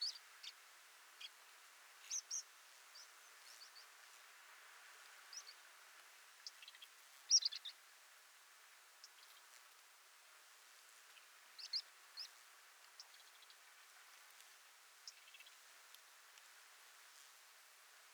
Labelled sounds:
European Rock Pipit (Anthus petrosus)